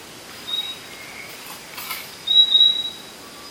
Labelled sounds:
Purple-throated Euphonia (Euphonia chlorotica)
- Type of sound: call
- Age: adult
- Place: Taquaral de Goiás, Taquaral de Goiás, Goiás, Brazil
- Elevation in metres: 750
- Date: 2022-01-05 7:39